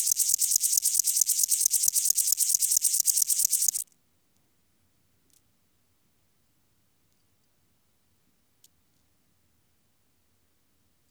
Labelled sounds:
Chorthippus apricarius
- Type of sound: calling song